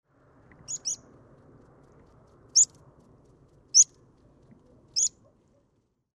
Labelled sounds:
Water Pipit (Anthus spinoletta)
- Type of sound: flight call
- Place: Ornakärr, Sweden
- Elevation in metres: 0
- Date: 2019-11-08 10:00
- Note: Call when disturbed, taking off from the moist grasslands